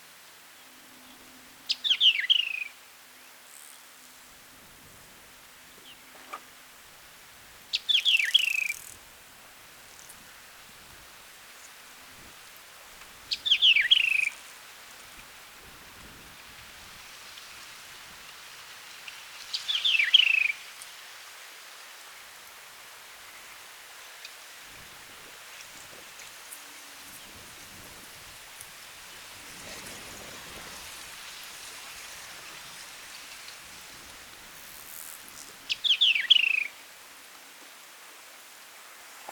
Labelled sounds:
White-eyed Vireo (Vireo griseus)
- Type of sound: song